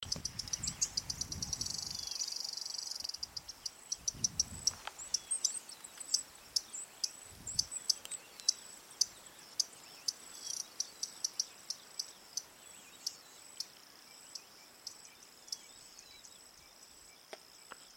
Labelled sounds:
Yellow-crowned Bishop (Euplectes afer)
- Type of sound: song
- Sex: female, male
- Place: Nairobi, Nairobi, Kenya
- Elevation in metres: 1600
- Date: 2015-05-31 15:30
- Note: Male defending a territory next to small dam, with 2 females. One nest seen, with male and female next to it